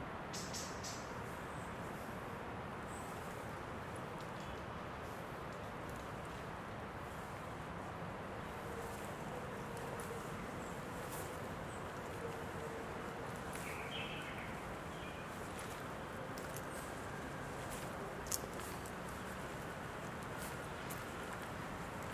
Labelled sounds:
Pale Thrush (Turdus pallidus)